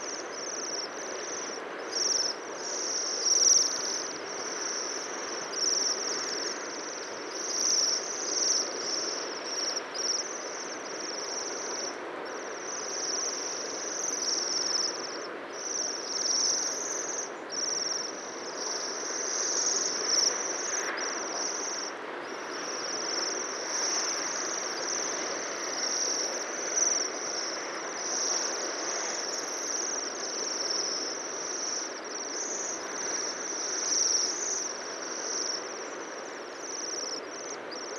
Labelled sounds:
Bohemian Waxwing (Bombycilla garrulus)